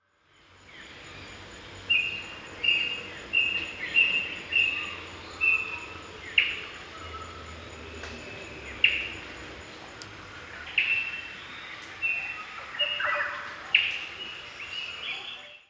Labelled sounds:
Graceful Honeyeater (Microptilotis gracilis)
- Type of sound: call, song
- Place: Old Coen Track, Iron Range National Park, Queensland, Australia
- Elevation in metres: 40
- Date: 2018-08-27 07:30